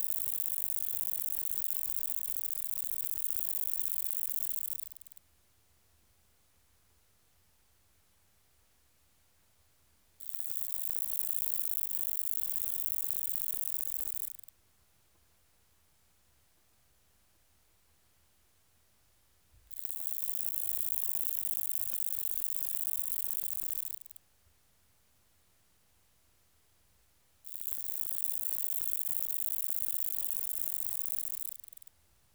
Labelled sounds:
Long-winged Conehead (Conocephalus fuscus)
- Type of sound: calling song